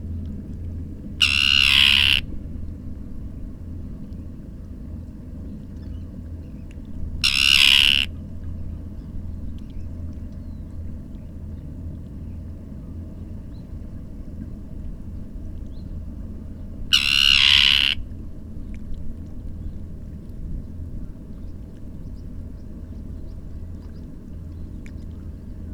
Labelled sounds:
Common Tern (Sterna hirundo)
- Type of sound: call
- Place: Le Lenigo (near Le Croisic), Loire-Atlantique, Pays de la Loire, France
- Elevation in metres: 0
- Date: 2016-07-30 08:30
- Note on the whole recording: Recorded with Tascam DR05 and amplified parabole Wildtronics, mono model - Normalized with Audacity - 44 - LE CROISIC, port - Sea side, on rocks - 01/08/2016 8h17 AM